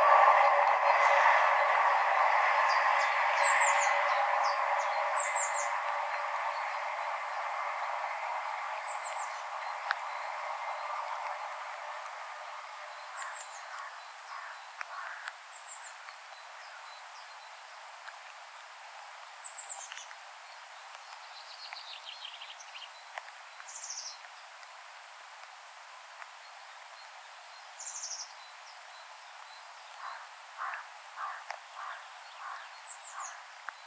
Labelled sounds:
Eurasian Blue Tit (Cyanistes caeruleus)
- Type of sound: call